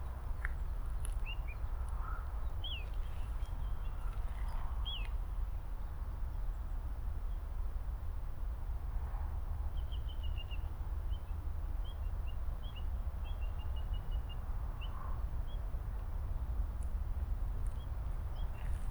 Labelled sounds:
Little Ringed Plover (Charadrius dubius)